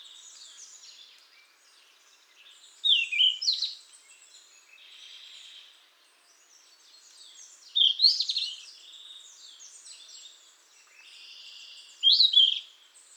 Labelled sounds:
Yellow-rumped Flycatcher (Ficedula zanthopygia)
- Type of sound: song